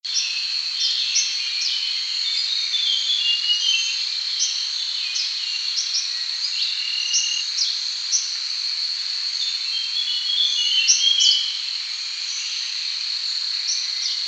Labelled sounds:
White-tailed Crested Flycatcher (Elminia albonotata)
- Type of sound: call
- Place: Nyumbanitu, Udzungwa Mts, Iringa Region, Tanzania
- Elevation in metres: 1720
- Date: 1992-03-23 06:50